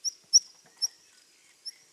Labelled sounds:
Tree Pipit (Anthus trivialis)
- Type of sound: flight call
- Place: Saint-Hilarion, Yvelines, Île-de-France, France
- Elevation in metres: 170
- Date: 2020-06-16 19:30